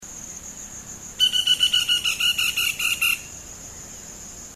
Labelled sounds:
Black-rumped Flameback (Dinopium benghalense)
- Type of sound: flight call
- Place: Kalapet, Villupuram, Tamil Nadu, India
- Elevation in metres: 30
- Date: 2014-09-22 17:30
- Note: Was the recording modified significantly? No Habitat: Degraded Scrub Jungle